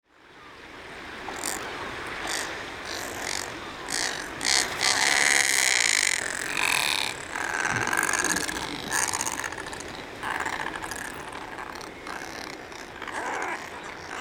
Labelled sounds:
Razorbill (Alca torda)
- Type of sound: call
- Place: Skokholm Island, Pembrokeshire, Wales, United Kingdom
- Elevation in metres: 30
- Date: 2016-05-16 17:00
- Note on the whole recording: Pairs sitting on a shelf in a narrow gorge with Guillemots (Murres). Ocean wave noise